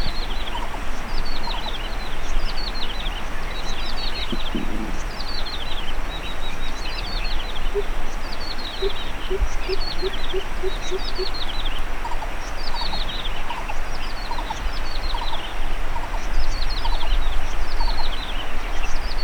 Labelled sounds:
Lesser Coucal (Centropus bengalensis)
- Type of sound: song